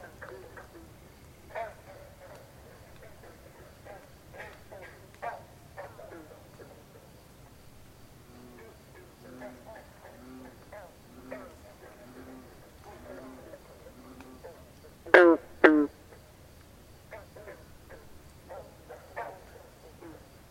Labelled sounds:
Bronze Frog (Aquarana clamitans)
- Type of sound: advertisement call